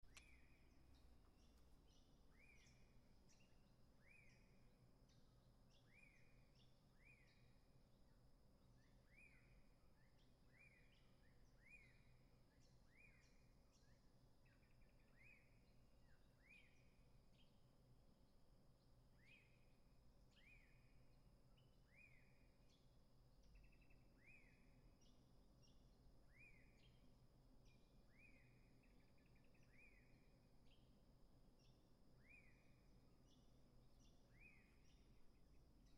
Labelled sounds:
Blue-faced Honeyeater (Entomyzon cyanotis)
- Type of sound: call
- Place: Rapid Creek, Darwin Municipality, Northern Territory, Australia
- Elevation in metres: 10
- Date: 2017-04-14 06:00